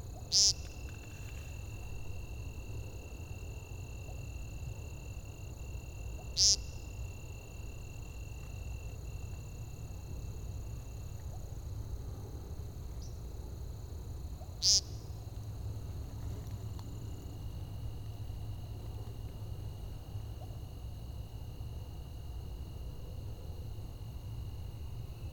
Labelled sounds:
American Woodcock (Scolopax minor)
- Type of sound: call